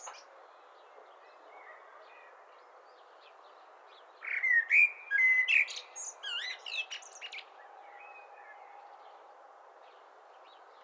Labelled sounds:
Common Blackbird (Turdus merula)
- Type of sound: song